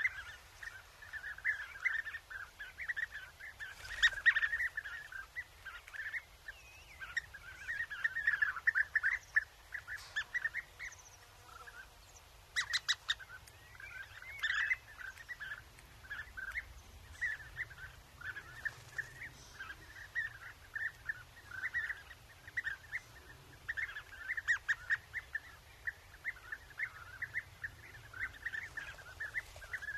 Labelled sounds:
European Bee-eater (Merops apiaster)